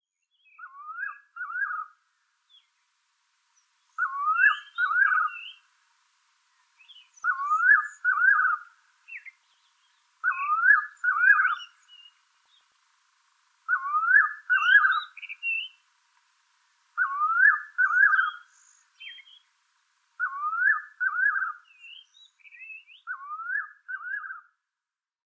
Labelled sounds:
Fiery-necked Nightjar (Caprimulgus pectoralis)
- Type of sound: song
- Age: adult
- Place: City of Matlosana, Southern DC, North West, South Africa
- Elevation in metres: 1500
- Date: 2020-09-03 05:00
- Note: Calling from top of tree